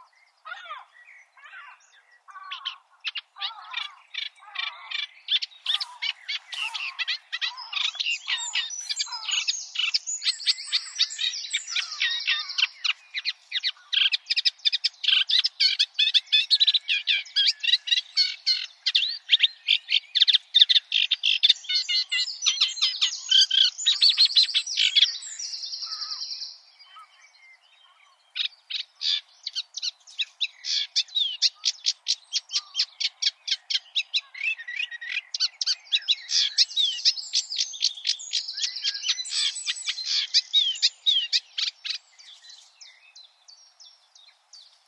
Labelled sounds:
Eurasian Reed Warbler (Acrocephalus scirpaceus)
- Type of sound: song